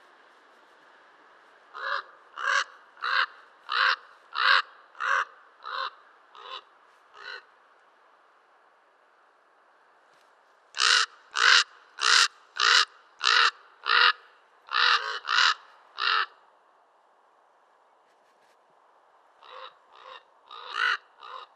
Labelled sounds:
Northern Raven (Corvus corax)